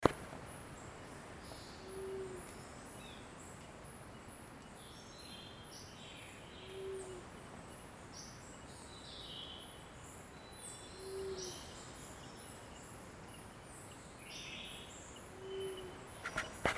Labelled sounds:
Lined Quail-Dove (Zentrygon linearis)
- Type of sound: song
- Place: Camino via Alto de Tomon, Municipio Escuque, Venezuela
- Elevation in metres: 1850
- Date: 2019-04-28 04:07